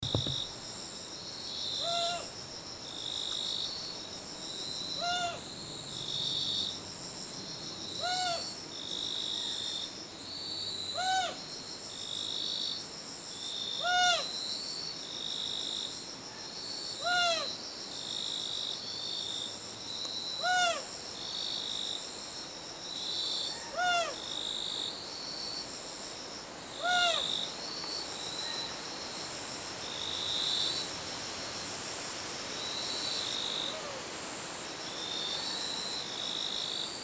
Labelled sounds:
Japanese Scops Owl (Otus semitorques)
- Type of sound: call
- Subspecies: pryeri
- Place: Nago, Okinawa, Japan
- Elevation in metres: 20
- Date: 2019-08-20 22:30
- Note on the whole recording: female ? hoarse voice